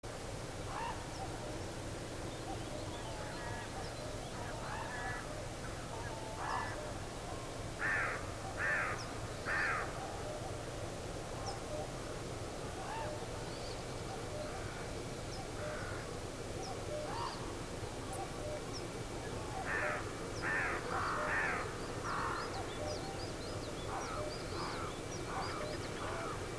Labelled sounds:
Carrion Crow (Corvus corone)
- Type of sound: call, song
- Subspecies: orientalis
- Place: Khonuu, Momskiy Natsional'nyy Ulus, Respublika Sakha (Yakutiya), Russian Federation
- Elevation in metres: 200
- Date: 2021-06-07 07:00